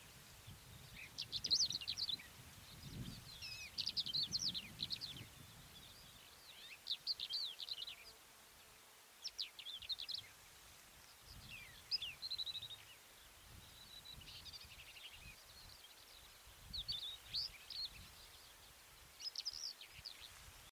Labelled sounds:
Greater Short-toed Lark (Calandrella brachydactyla)
- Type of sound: song